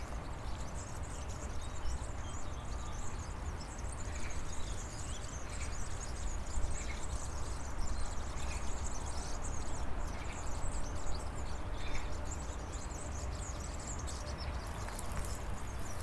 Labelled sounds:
European Serin (Serinus serinus)
- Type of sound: song
- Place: Tarragonès (near Vilaseca), Tarragona, Cataluña, Spain
- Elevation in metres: 20
- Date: 2020-10-08 13:30